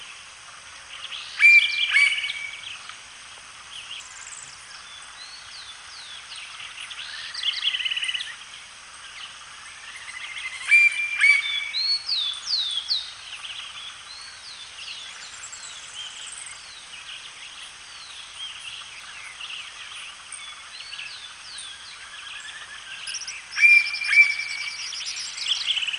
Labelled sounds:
Blond-crested Woodpecker (Celeus flavescens)
- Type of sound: song
- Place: Praia Grande, Santa Catarina, Brazil
- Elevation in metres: 800
- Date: 2011-11-30 06:48